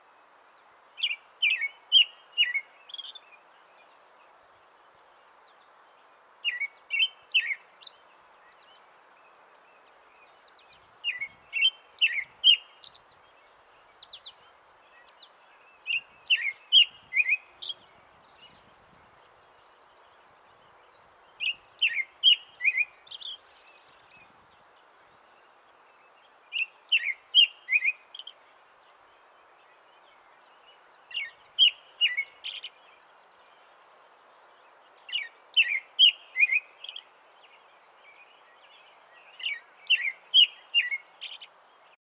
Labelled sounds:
American Robin (Turdus migratorius)
- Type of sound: song
- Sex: male
- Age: adult
- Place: College Township (near State College), Centre County, Pennsylvania, United States
- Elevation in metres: 320
- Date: 2020-05-16 11:30